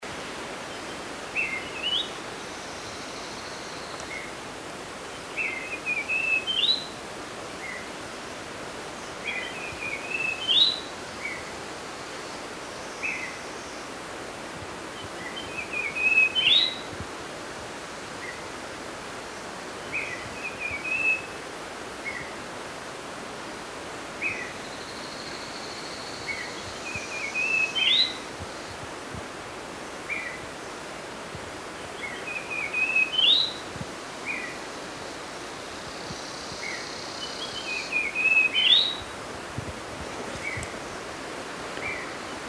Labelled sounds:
Russet-crowned Warbler (Myiothlypis coronata)
- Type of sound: song
- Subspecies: regulus
- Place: Antioquia: Páramo de Frontino, Colombia
- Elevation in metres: 3150
- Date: 2004-08-14 06:30
- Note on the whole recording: Tape ref. B 69-73